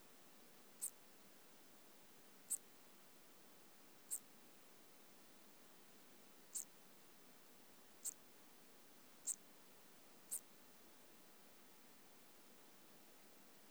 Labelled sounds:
Schmidt's Marbled Bush-cricket (Eupholidoptera schmidti)
- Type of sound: calling song